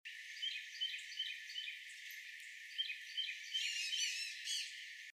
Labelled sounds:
Carolina Wren (Thryothorus ludovicianus)
- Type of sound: song
- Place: Monterrey, Monterrey, Nuevo León, Mexico
- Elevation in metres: 550
- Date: 2018-03-24 10:00
- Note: An ovenbird has been seen around. I managed to record this audio on the site, however, I'm not sure if it's about the ovenbird or a carolina wren. The audio was recorded in the riverbed near some bushes